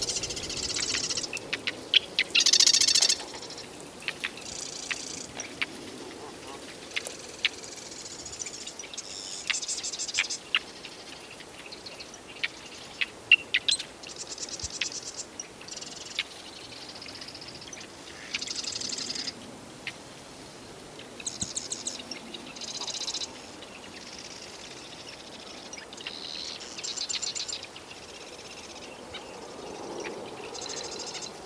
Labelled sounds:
Marsh Wren (Cistothorus palustris)
- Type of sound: song